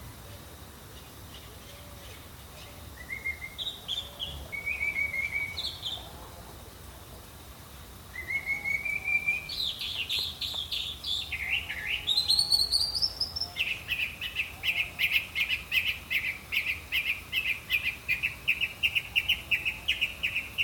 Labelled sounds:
Chalk-browed Mockingbird (Mimus saturninus)
- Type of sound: song
- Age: adult
- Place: Neuquén, Confluencia, Neuquén, Argentina
- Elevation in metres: 260
- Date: 2020-07-14 16:58